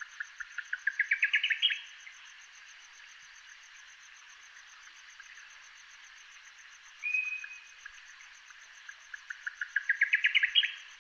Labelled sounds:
Buff-collared Nightjar (Antrostomus ridgwayi)
- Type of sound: song